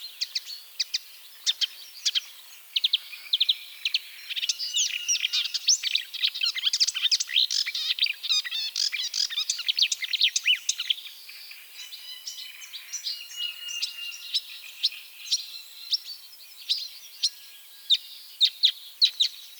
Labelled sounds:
Marsh Warbler (Acrocephalus palustris)
- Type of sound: song